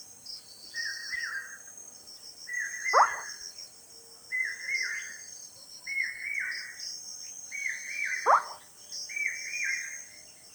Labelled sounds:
Indian Scops Owl (Otus bakkamoena)
- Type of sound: call